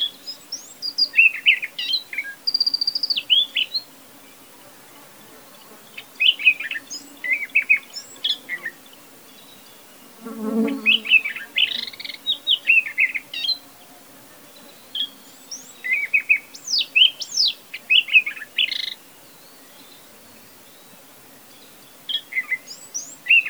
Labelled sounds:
White-throated Robin-Chat (Cossypha humeralis)
- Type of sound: song